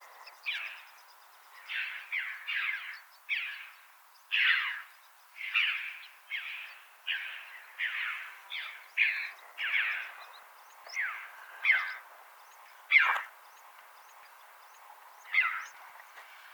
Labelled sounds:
Red-billed Chough (Pyrrhocorax pyrrhocorax)
- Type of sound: flight call
- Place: Leonessa, Provincia di Rieti, Lazio, Italy
- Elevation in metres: 1900
- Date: 2015-07-08 16:30